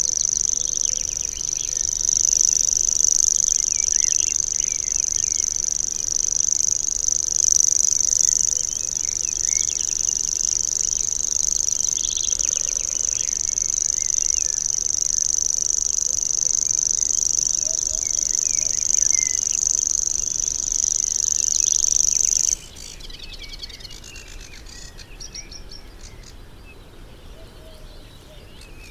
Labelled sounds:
Common Grasshopper Warbler (Locustella naevia)
- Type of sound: song